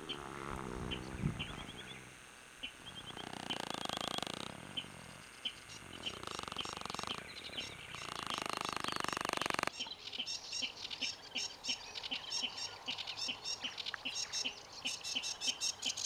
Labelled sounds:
Water Rail (Rallus aquaticus)
- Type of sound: song